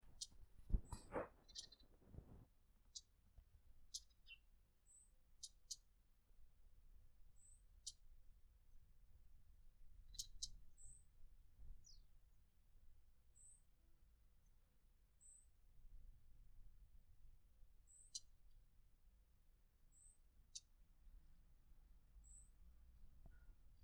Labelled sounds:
Mediterranean Flycatcher (Muscicapa tyrrhenica)
- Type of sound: call
- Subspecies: tyrrhenica
- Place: San Vero Milis (near Mandriola), Provincia di Oristano, Sardegna, Italy
- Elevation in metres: 0
- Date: 2016-06-28 16:00
- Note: Adult with a beakful of insects